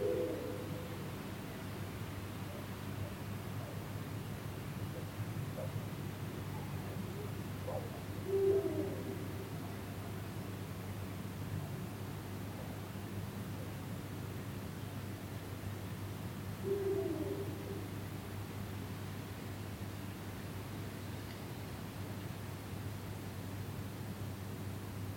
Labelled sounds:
Eurasian Eagle-Owl (Bubo bubo)